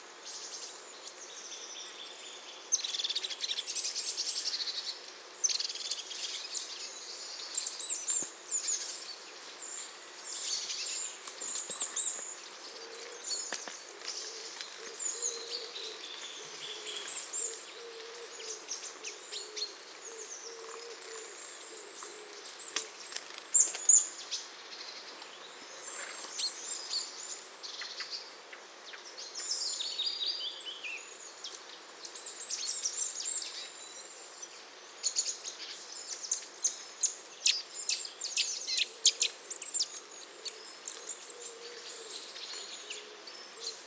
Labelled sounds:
Eurasian Nuthatch (Sitta europaea)